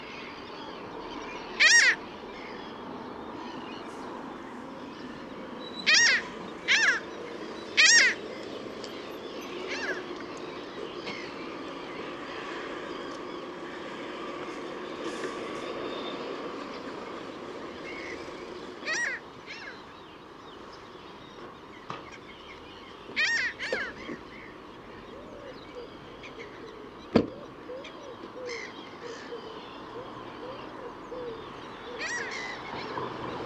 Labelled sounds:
Mediterranean Gull (Ichthyaetus melanocephalus)
- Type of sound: flight call
- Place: Tacumshane, Wexford, County Wexford, Ireland
- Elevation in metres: 0
- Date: 2022-04-16 11:00